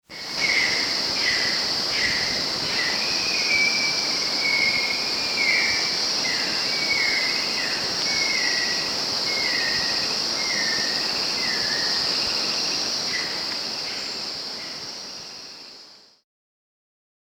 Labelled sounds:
Spotted Wood Kingfisher (Actenoides lindsayi)
- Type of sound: song
- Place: Mount Makiling, Luzon, Philippines